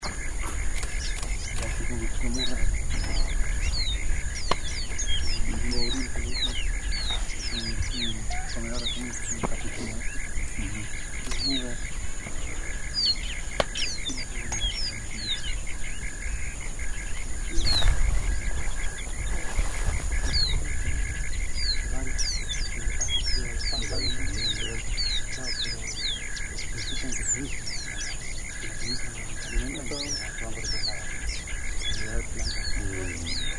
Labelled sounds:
Pearly-bellied Seedeater (Sporophila pileata)
- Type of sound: song
- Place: Estancia Virocay, Virasoro, Corrientes, Argentina
- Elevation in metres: 200
- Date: 2010-12-15 13:00